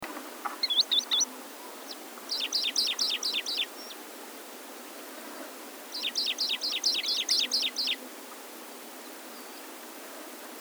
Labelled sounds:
Richard's Pipit (Anthus richardi)
- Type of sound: flight call, song
- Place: Baatsagaan Lake, Bayankhongor, Mongolia
- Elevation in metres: 1400
- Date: 2013-05-13 10:15
- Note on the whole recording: High display flight song